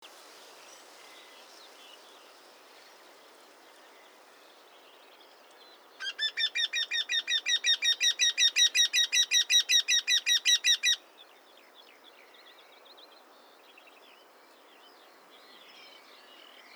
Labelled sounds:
Eurasian Wryneck (Jynx torquilla)
- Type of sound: song
- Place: Lesches-en-Diois, Drome, Rhone-Alpes, France
- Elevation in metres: 950
- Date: 2013-05-11 07:30